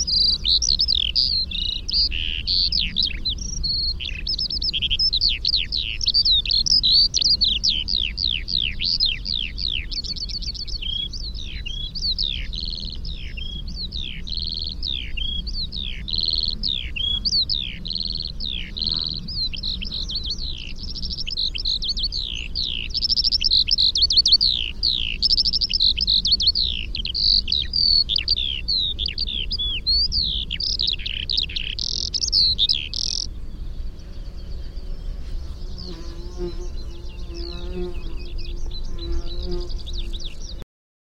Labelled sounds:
Eurasian Skylark (Alauda arvensis)
- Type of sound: song